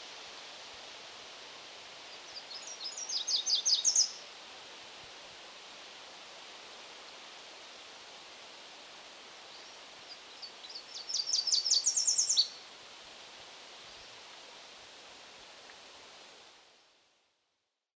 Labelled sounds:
Slate-throated Whitestart (Myioborus miniatus)
- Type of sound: song